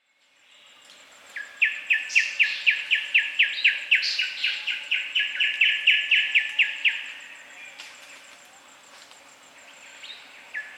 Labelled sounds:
Pin-striped Tit-Babbler (Mixornis gularis)
- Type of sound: call, song
- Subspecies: saraburiensis
- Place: near Pha Kluay Mai Campground, Khao Yai National Park, Nakhon Ratchasima, Thailand
- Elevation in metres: 700
- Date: 2016-04-26 08:30